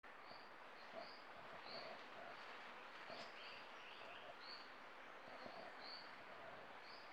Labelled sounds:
Araripe Manakin (Antilophia bokermanni)
- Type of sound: song
- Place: Fonte do Coqueiro, Crato, Ceará, Brazil
- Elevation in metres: 750
- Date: 2018-11-20 15:30